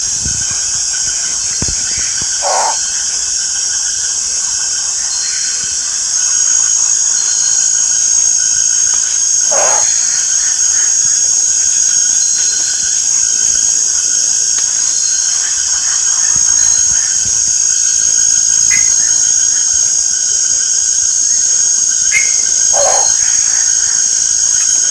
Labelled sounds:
Zigzag Heron (Zebrilus undulatus)
- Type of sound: call
- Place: La Selva lodge, Napo, Ecuador
- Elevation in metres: 200
- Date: 1992-12-23
- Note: ID certainty 100%. (Archiv. tape 22 side A track 38 seq. A)